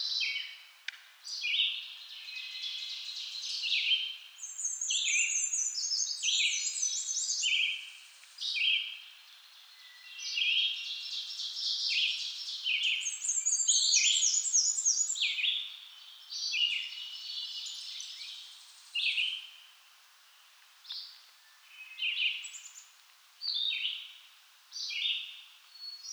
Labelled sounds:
Red-eyed Vireo (Vireo olivaceus)
- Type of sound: song